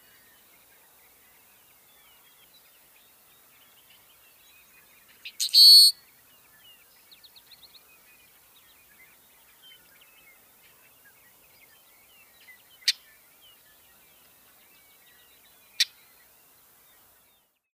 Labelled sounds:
Brewer's Blackbird (Euphagus cyanocephalus)